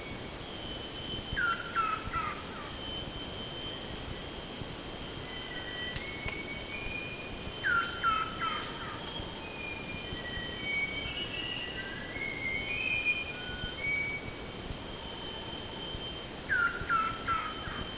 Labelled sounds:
Cinnamon-rumped Trogon (Harpactes orrhophaeus)
- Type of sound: song
- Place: Pasoh Forest Reserve, Negeri Sembilan, Malaysia
- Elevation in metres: 90
- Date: 1984-08-03 11:15